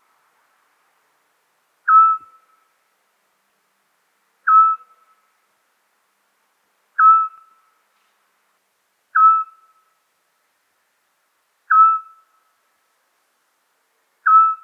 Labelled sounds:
Eurasian Scops Owl (Otus scops)
- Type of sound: song